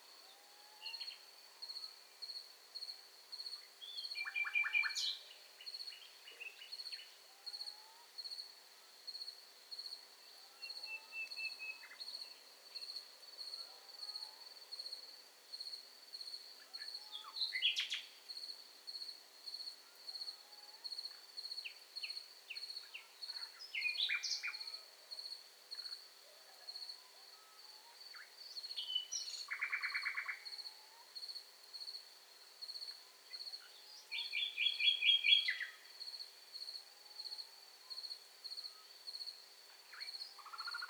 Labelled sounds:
Common Nightingale (Luscinia megarhynchos)